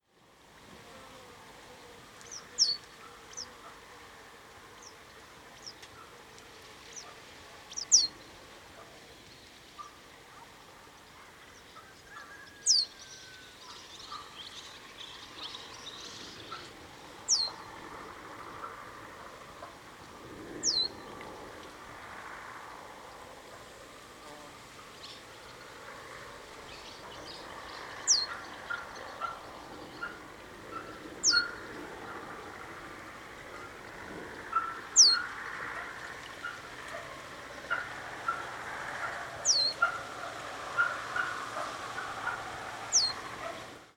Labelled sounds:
Common Reed Bunting (Emberiza schoeniclus)
- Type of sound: call
- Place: Nyguman, Korgalzhyn District, Akmola Province, Kazakhstan
- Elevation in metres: 300
- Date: 2018-09-08 13:00
- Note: maybe ssp. passerina